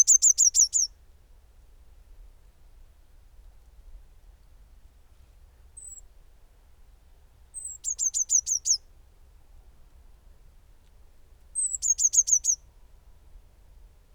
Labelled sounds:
Eurasian Blue Tit (Cyanistes caeruleus)
- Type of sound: call